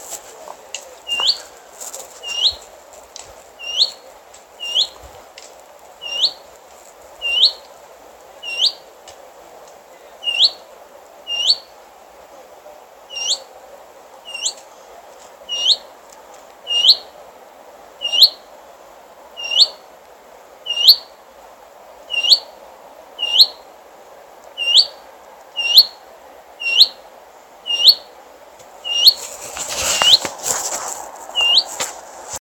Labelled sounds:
Willow Warbler (Phylloscopus trochilus)
- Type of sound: call
- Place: Abisko National Park, Kiruna Municipality, Norrbottens län, Sweden
- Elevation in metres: 360
- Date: 2018-07-10 12:00